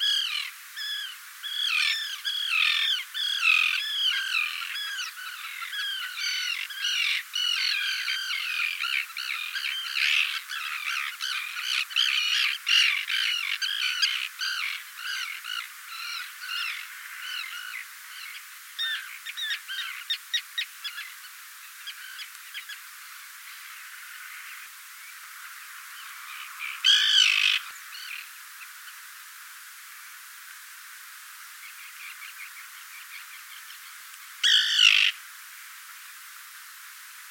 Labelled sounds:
Common Tern (Sterna hirundo)